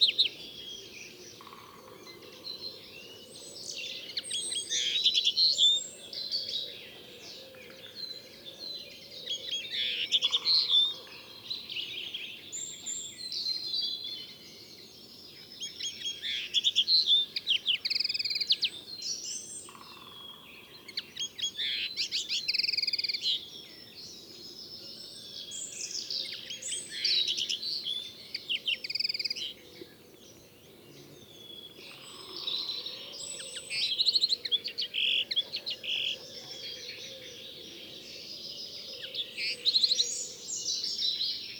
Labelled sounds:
Common Linnet (Linaria cannabina)
- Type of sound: song